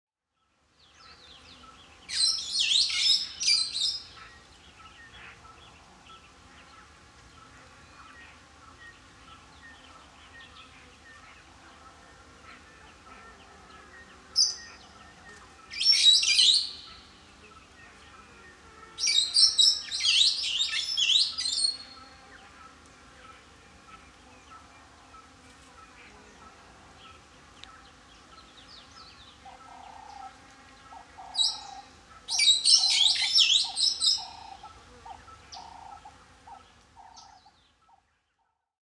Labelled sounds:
Meyer's Parrot (Poicephalus meyeri)
- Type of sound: call
- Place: Kafue National Park, Zambia
- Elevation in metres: 1100
- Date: 2023-08-25 08:00